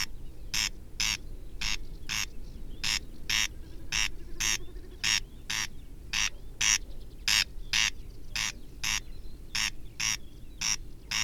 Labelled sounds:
Corn Crake (Crex crex)
- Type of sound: song